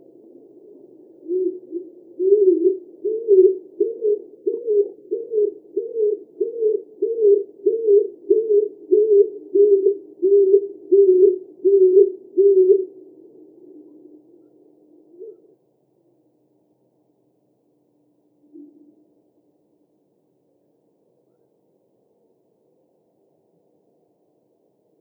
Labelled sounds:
Stock Dove (Columba oenas)
- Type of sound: song